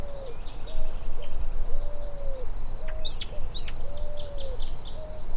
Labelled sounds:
Brown-capped Whitestart (Myioborus brunniceps)
- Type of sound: song
- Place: Los Molles, Córdoba, Argentina
- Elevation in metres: 950
- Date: 2015-03-15 07:30